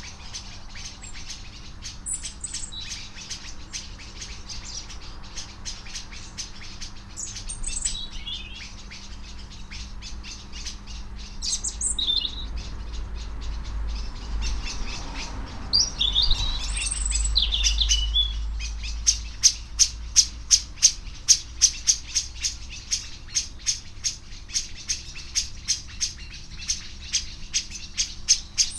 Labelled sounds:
Common Blackbird (Turdus merula)